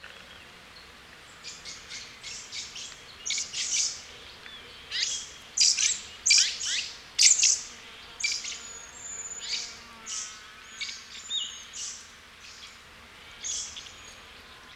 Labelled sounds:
Little Lorikeet (Parvipsitta pusilla)
- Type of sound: flight call
- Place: Capertee Valley, NSW, Australia
- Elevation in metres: 400
- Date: 2013-08-31 11:00